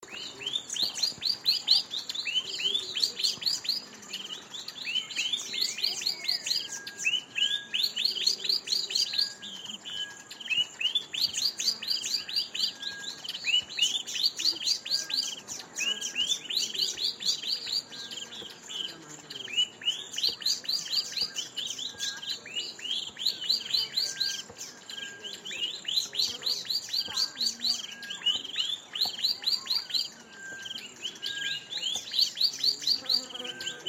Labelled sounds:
Red-faced Cisticola (Cisticola erythrops)
- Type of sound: call
- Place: Choma, Southern Province, Zambia
- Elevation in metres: 1400
- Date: 2016-12-14 08:00
- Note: Bird seen and heard calling from grasslands near a bushy drainage line and ploughed land in summer